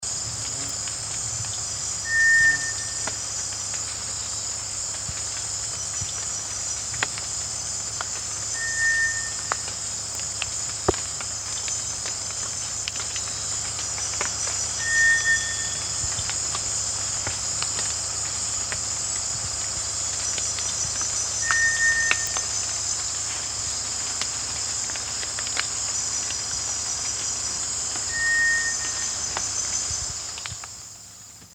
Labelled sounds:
Cinereous Tinamou (Crypturellus cinereus)
- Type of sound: song
- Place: Orellana: 37 road km SSE Pompeya on Maxus Road, Ecuador
- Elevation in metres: 275
- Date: 1994-10-29 17:50